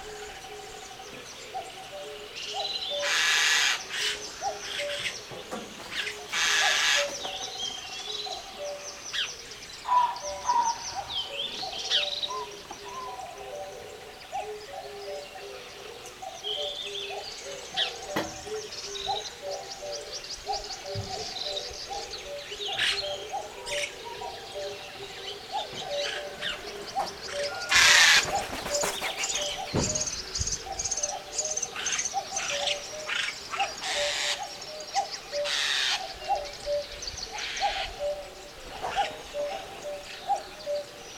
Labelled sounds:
White-cheeked Starling (Spodiopsar cineraceus)
- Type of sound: alarm call